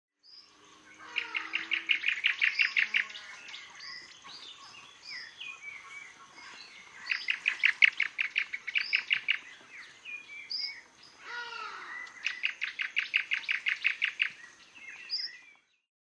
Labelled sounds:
Rudd's Apalis (Apalis ruddi)
- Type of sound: song
- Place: St Lucia area, Kwazulu-Natal, South Africa
- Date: 2014-11-01 16:00